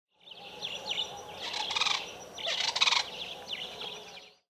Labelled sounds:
Vinaceous Dove (Streptopelia vinacea)